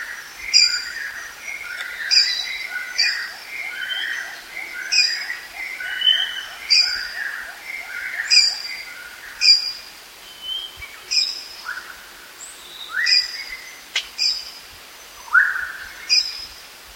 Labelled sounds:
Moluccan Starling (Aplonis mysolensis)
- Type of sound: call